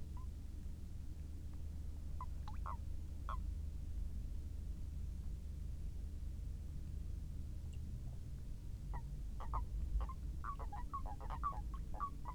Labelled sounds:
Common Toad (Bufo bufo)
- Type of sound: advertisement call